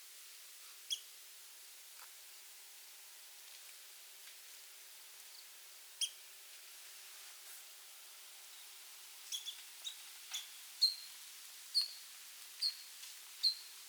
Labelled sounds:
Abert's Towhee (Melozone aberti)
- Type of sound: call
- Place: Cibola Valley, Riverside County, California, United States
- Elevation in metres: 75
- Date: 2012-09-06 14:30